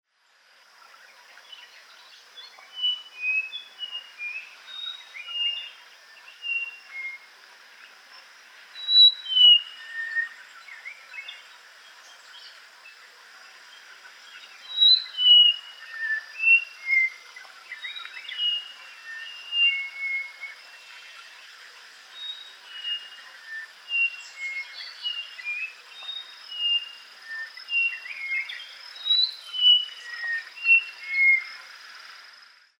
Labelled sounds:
Brown-throated Wattle-eye (Platysteira cyanea)
- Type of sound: song
- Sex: male
- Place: Buhoma, Bwindi Impenetrable Forest, Uganda
- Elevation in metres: 1500
- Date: 2015-03-01 17:04
- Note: Two or three males singing. Habitat: secondary evergreen forest, garden